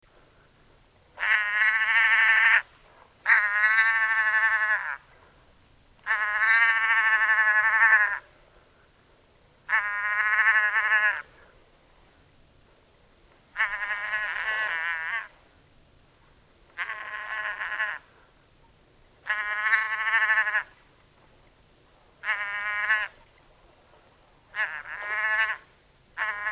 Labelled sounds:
Emperor Goose (Anser canagicus)
- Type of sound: call
- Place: Point Barrow, Barrow, North Slope Borough, Alaska, United States
- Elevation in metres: 0
- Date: 2014-06-29 04:00
- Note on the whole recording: natural vocalizations; calls from a pair of birds perched on a gravel beach adjacent to a frozen bay on the lee side of the point. These calls were given seemingly in alarm at our approach; before they started vocalizing both birds were sitting down on the gravel, but when we walked towards them they stood up and gave these calls. They were extremely skittish, as all this was happening at a distance of at least 200m. This species is casual at best at this location